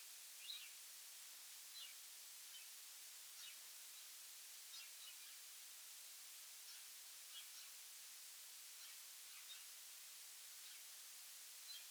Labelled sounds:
Eurasian Tree Sparrow (Passer montanus)